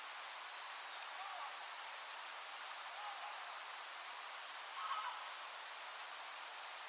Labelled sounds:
Great Black-backed Gull (Larus marinus)
- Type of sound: nocturnal flight call
- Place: Bremerhaven, Bremen, Germany
- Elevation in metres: 10
- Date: 2020-07-14 02:30